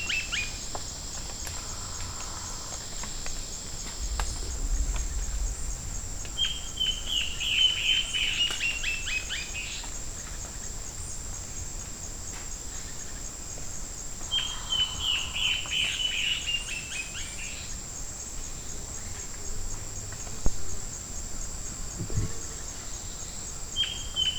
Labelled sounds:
Peruvian Warbling Antbird (Hypocnemis peruviana)
- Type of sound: song